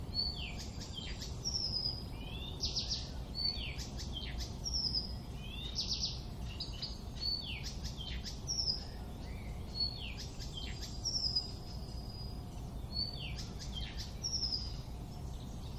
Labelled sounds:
Blyth's Reed Warbler (Acrocephalus dumetorum)
- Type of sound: imitation, song, mimicry/imitation
- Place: Region Hannover (near Langenhagen), Niedersachsen, Germany
- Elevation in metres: 50
- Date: 2021-06-24 05:36